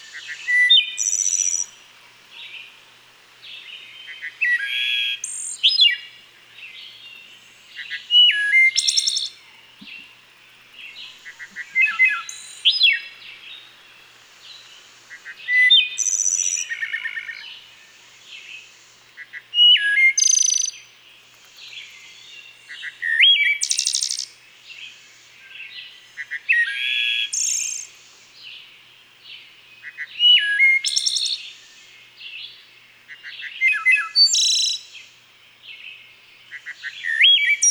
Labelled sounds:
Wood Thrush (Hylocichla mustelina)
- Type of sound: dawn song